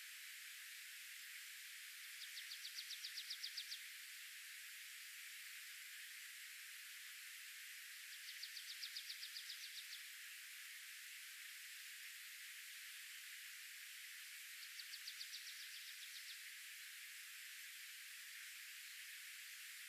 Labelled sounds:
Marsh Tit (Poecile palustris)